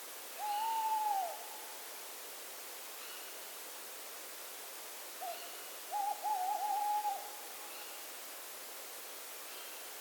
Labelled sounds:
Tawny Owl (Strix aluco)
- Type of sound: song
- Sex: female, male
- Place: Tauplitz (near Furt), Liezen, Steiermark, Austria
- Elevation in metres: 1000
- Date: 2022-04-22 03:30